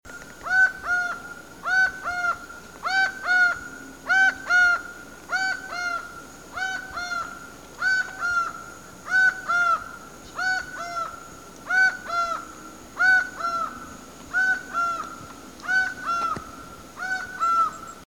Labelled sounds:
Laughing Falcon (Herpetotheres cachinnans)
- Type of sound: call, haw-haw calls
- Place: Santa Rosa National Park, Costa Rica
- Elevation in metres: 300
- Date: 1993-12-02